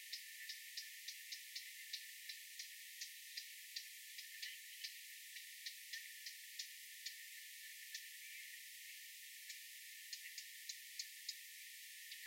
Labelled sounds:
Eurasian Blackcap (Sylvia atricapilla)
- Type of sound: alarm call